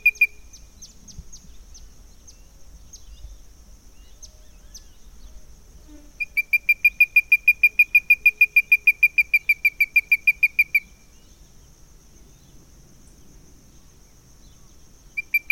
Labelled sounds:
Olive-crowned Crescentchest (Melanopareia maximiliani)
- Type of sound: song